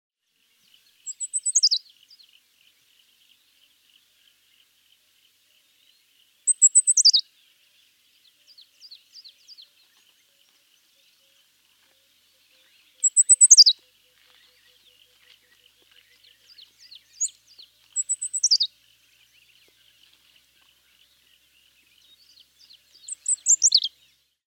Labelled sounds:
Pink-breasted Lark (Calendulauda poecilosterna)